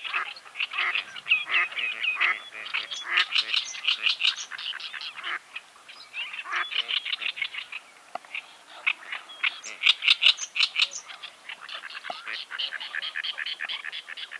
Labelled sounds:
Oriental Reed Warbler (Acrocephalus orientalis)
- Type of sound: song